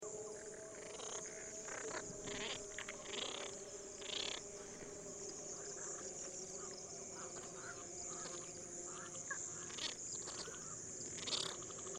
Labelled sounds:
Squacco Heron (Ardeola ralloides)
- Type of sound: call
- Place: Marabah, Ragal Almaa, Aseer Province, Saudi Arabia
- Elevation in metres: 340
- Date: 2022-08-20 19:00